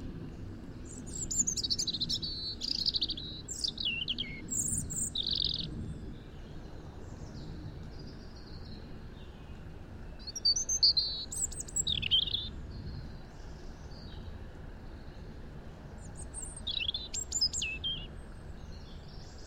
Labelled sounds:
European Robin (Erithacus rubecula)
- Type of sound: song